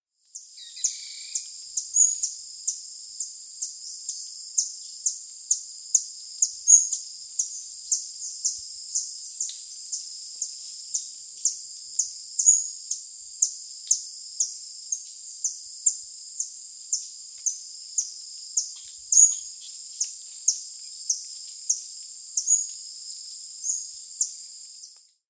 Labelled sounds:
Fine-barred Piculet (Picumnus subtilis)
- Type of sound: call
- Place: Manu Amazonia Lodge, Cuzco, Peru
- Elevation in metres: 200
- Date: 2009-07-21 10:00
- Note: ID certainty 100%. (Archiv. tape 542 side A track 87 seq. A)